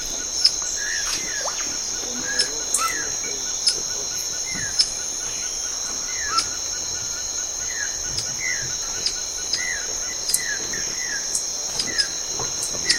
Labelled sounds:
Golden-tailed Sapphire (Chrysuronia oenone)
- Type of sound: call
- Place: Cordillera Escalera, Koepcke's Hermit feeding station, San Martin, Peru
- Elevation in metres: 750
- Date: 2014-05-20 10:30